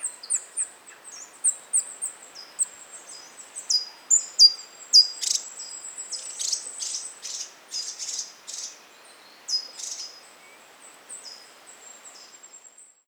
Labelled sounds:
Coal Tit (Periparus ater)